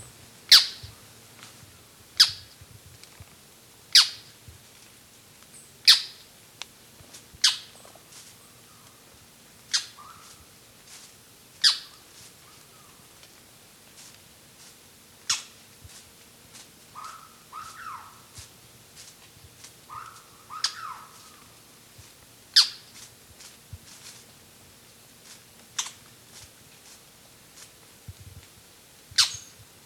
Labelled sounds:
Canebrake Groundcreeper (Clibanornis dendrocolaptoides)
- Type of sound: call